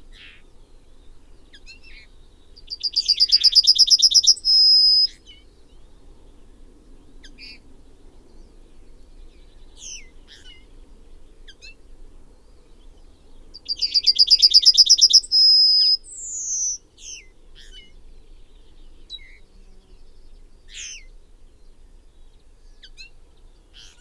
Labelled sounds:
Yellowhammer (Emberiza citrinella)
- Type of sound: song